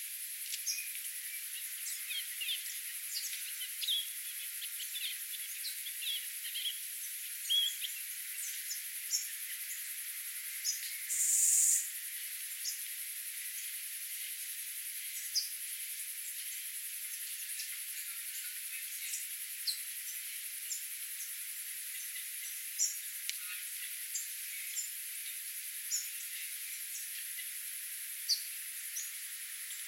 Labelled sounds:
Chestnut-breasted Chlorophonia (Chlorophonia pyrrhophrys)
- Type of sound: song